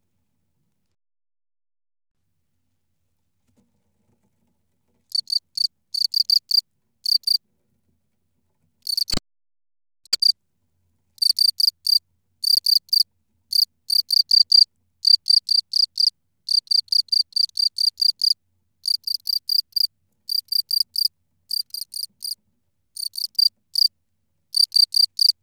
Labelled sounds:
Field Cricket (Gryllus campestris)
- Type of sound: courtship song